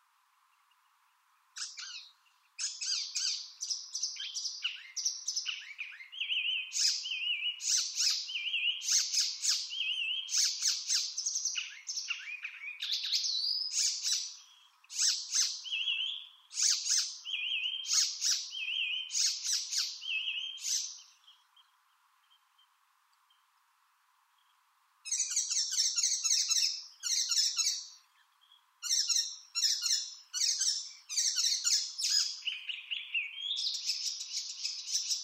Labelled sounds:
Icterine Warbler (Hippolais icterina)
- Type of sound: song